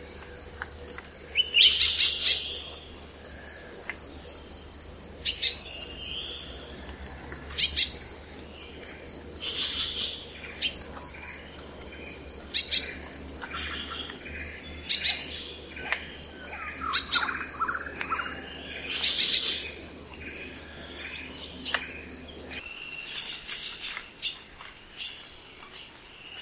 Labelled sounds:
Little Spiderhunter (Arachnothera longirostra)
- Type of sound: call